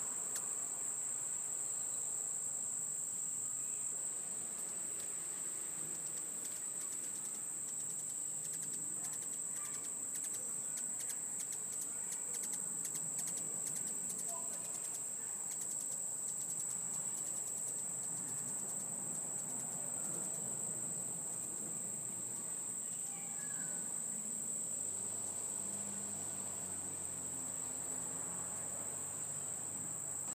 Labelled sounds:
Ruby-throated Hummingbird (Archilochus colubris)
- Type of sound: call